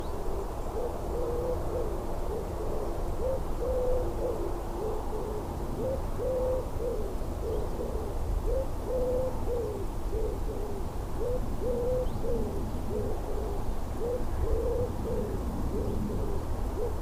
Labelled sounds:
Common Wood Pigeon (Columba palumbus)
- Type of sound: call
- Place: Wetland (near Asten), Asten, Noord-Brabant, Netherlands
- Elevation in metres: 30
- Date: 2021-08-18 07:09